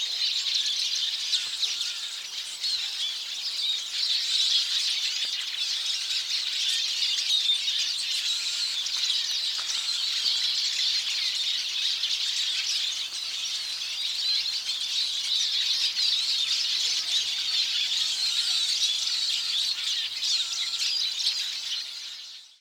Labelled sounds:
Eurasian Siskin (Spinus spinus)